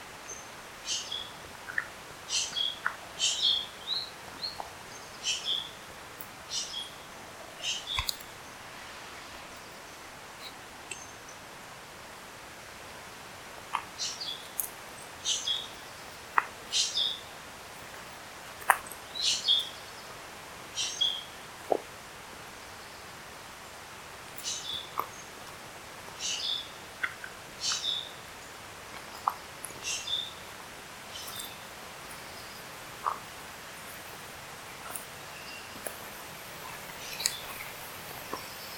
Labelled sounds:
Azure-hooded Jay (Cyanolyca cucullata)
- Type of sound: call